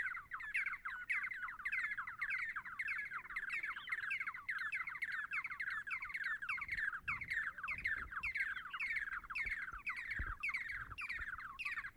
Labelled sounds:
Yellow-breasted Barbet (Trachyphonus margaritatus)
- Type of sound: song